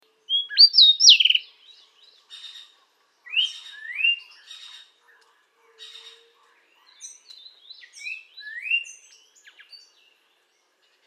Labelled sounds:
Happy Wren (Pheugopedius felix)
- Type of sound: song
- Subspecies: pallidus
- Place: Tecuitata (pueblo), Nayarit, Mexico
- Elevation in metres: 500
- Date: 2019-04-27 07:34